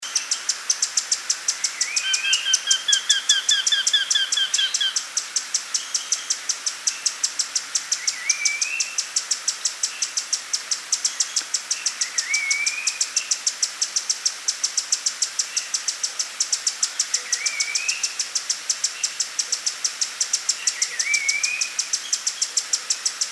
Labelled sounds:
Violet-capped Woodnymph (Thalurania glaucopis)
- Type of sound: flight call
- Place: Itatiaia National Park. Rio Maromba trail, Brazil
- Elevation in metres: 1125
- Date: 1998-06-27 07:00
- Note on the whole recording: Três Picos trail. Secondary montane forest. Mobbing a Sharp-shinned Hawk perched at the top of a tall eucalyptus